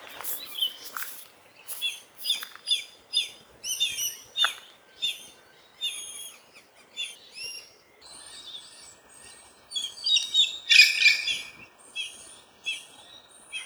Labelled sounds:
Square-tailed Kite (Lophoictinia isura)
- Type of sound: alarm call
- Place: Belair National Park (near Belair), City of Mitcham, South Australia, Australia
- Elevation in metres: 360
- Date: 2023-10-29 12:30